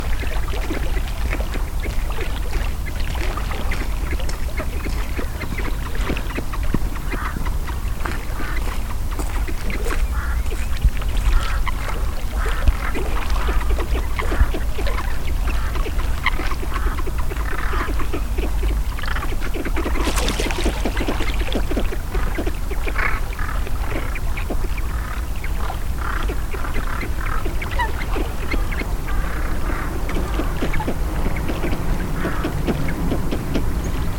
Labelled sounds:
Common Pochard (Aythya ferina)
- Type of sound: call
- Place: Radolfzell am Bodensee, Freiburg, Baden-Württemberg, Germany
- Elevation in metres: 400
- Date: 2016-12-15 00:00
- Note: Time of day unknown. This file is a piece of a recording from which I also uploaded possibly overlapping pieces in other files (see recording number in beginning of filename)